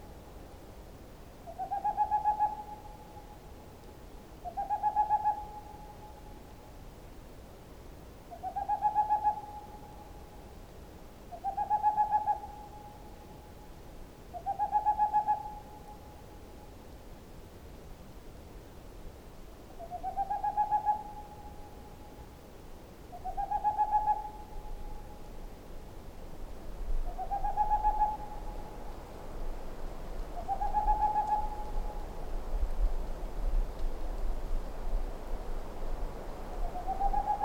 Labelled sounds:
Boreal Owl (Aegolius funereus)
- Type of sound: song